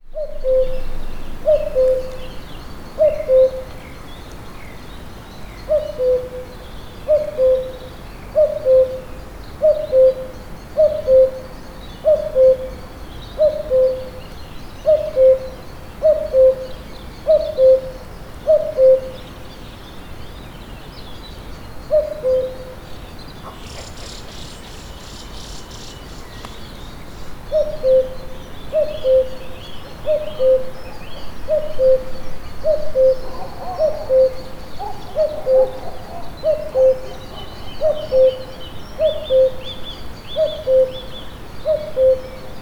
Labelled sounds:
Common Cuckoo (Cuculus canorus)
- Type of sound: call
- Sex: male
- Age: adult
- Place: Saint-Colomban, Loire-Atlantique, Pays de la Loire, France
- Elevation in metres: 20
- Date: 2020-04-07 20:30
- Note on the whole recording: Recorded using a Tascam DR100 MK3 using on board stereo mics, WAV file at 48khz. Converted to MP3 for upload. Bird called in across small valley field to edge of wood using playback of male/female calls using a Funktion One Res 1.5 horn loaded speaker and low power portable amplifier. This recording other end of wood giving it a slight ambiance. Bird was sitting in top of tree